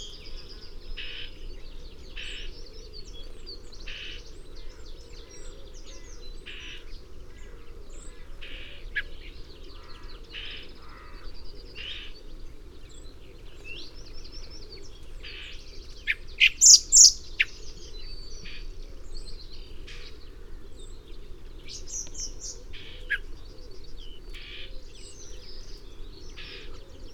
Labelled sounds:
Common Blackbird (Turdus merula)
- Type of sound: call